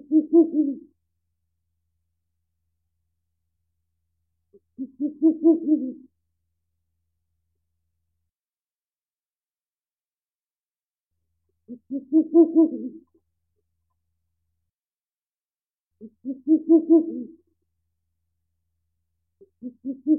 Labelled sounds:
Ural Owl (Strix uralensis)
- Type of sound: call